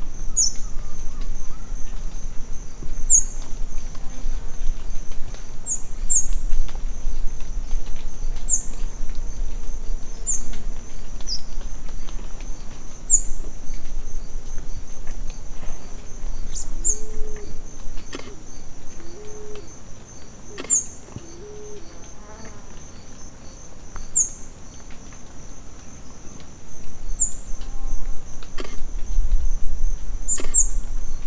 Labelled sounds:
Red-legged Honeycreeper (Cyanerpes cyaneus)
- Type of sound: song